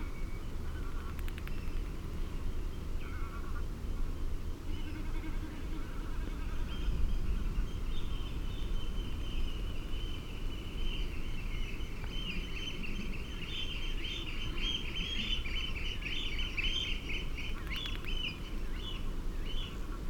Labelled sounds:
Common Snipe (Gallinago gallinago)
- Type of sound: song